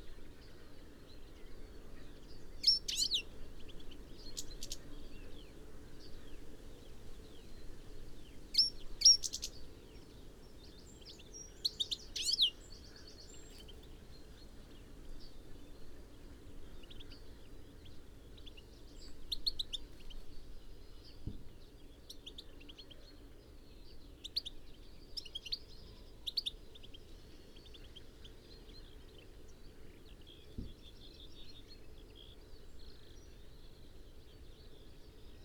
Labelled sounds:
European Goldfinch (Carduelis carduelis)